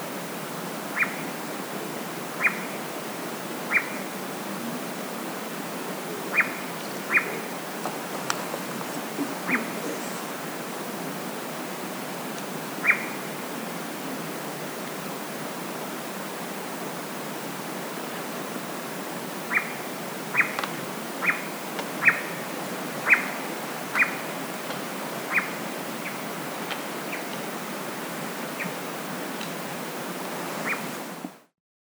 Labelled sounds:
Mexican Whip-poor-will (Antrostomus arizonae)
- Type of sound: call